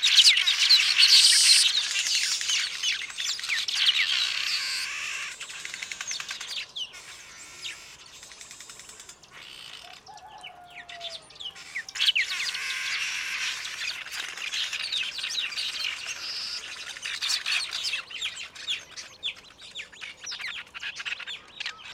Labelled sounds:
Village Weaver (Ploceus cucullatus)